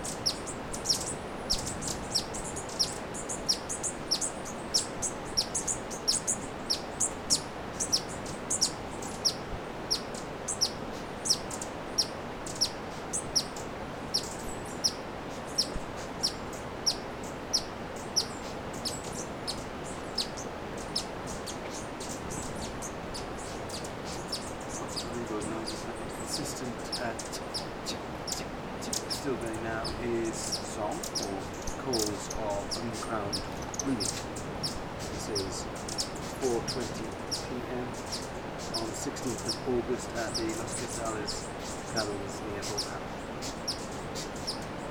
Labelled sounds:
Green-crowned Brilliant (Heliodoxa jacula)
- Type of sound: song